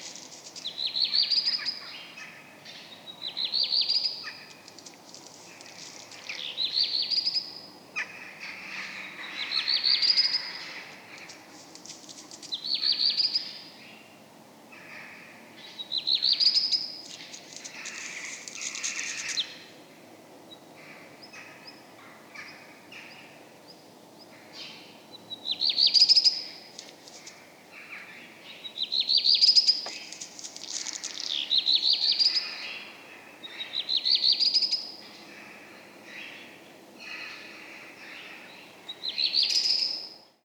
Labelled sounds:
Black Redstart (Phoenicurus ochruros)
- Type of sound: song